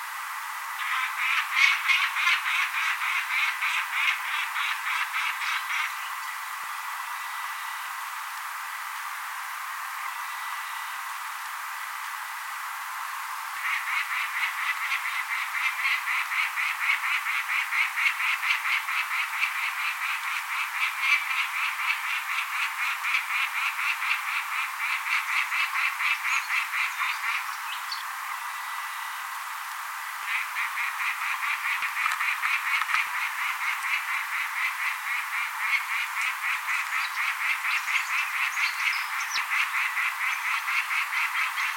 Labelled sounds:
Peregrine Falcon (Falco peregrinus)
- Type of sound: alarm call